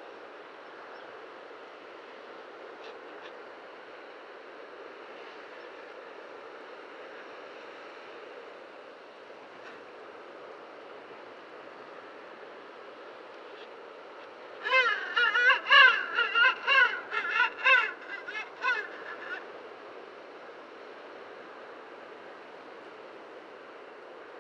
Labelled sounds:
King Penguin (Aptenodytes patagonicus)
- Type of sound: call